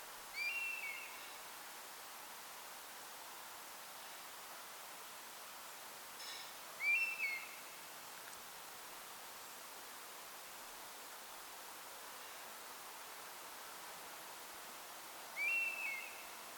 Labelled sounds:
European Honey Buzzard (Pernis apivorus)
- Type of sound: call
- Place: Kalmthout, Antwerpen, Vlaanderen, Belgium
- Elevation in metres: 20
- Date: 2018-08-01 00:00